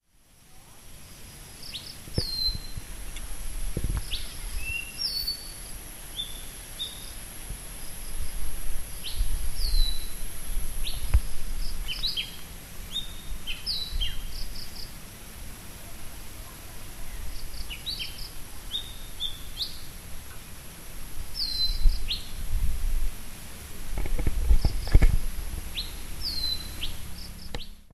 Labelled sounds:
Yellow-throated Leafbird (Chloropsis palawanensis)
- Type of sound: call
- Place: Near Sabang, Palawan, Philippines
- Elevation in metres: 90
- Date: 2014-07-24 16:30
- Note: Calling whilst feeding from roadside tree